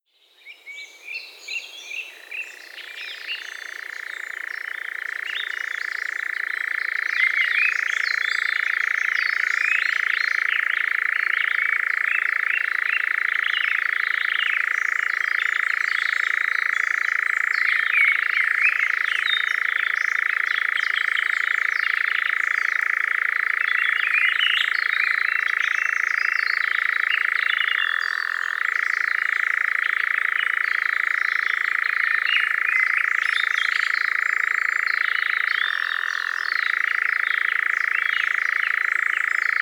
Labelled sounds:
European Nightjar (Caprimulgus europaeus)
- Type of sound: song
- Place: Gmina Leoncin (near Wilków Polski), Powiat nowodworski, Mazowieckie, Poland
- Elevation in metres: 70
- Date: 2019-07-05 03:50
- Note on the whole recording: Small village with dispersed buildings close to large forest complex. Recorder Zoom H1